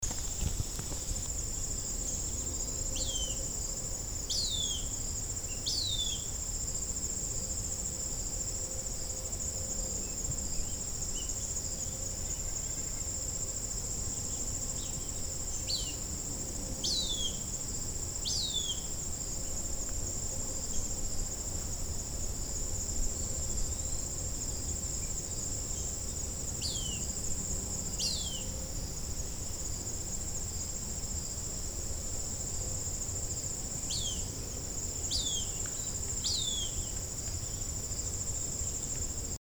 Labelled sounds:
Cooper's Hawk (Accipiter cooperii)
- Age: juvenile
- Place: Fargo, Cass County, North Dakota, United States
- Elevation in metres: 280
- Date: 2021-07-30 10:00
- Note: Series of four vocal call spurts from a recently fledged Cooper's hawk